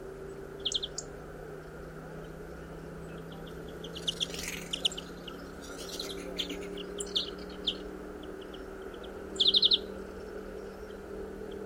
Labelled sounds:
European Greenfinch (Chloris chloris)
- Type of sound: call, flight call
- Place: Hyères, Var, Provence-Alpes-Côte d'Azur, France
- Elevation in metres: 0
- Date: 2017-11-07 08:00